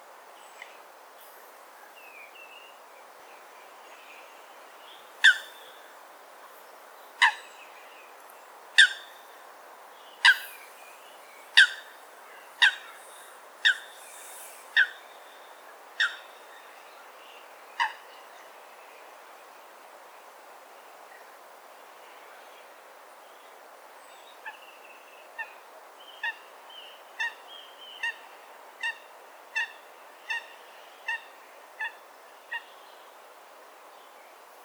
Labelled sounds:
Eurasian Coot (Fulica atra)
- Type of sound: call